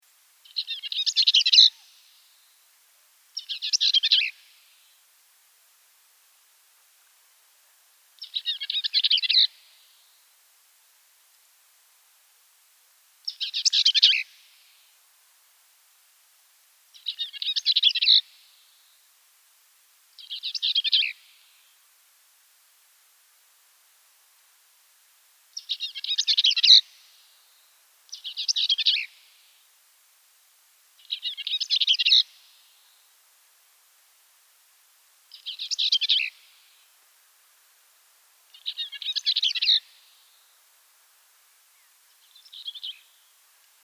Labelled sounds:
Bell's Vireo (Vireo bellii)
- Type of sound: song
- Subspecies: pusillus
- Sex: male
- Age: adult
- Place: Jaraguay, Ensenada, Baja California, Mexico
- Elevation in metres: 700
- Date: 2021-04-19 09:45
- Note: different from the one recorded earlier; 4 m up in a mesquite tree